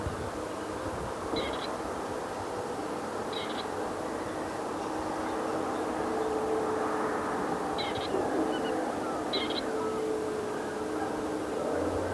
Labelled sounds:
Grey Partridge (Perdix perdix)
- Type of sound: song
- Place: Kalmthout, Antwerpen, Vlaanderen, Belgium
- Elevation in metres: 10
- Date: 2021-04-18 00:00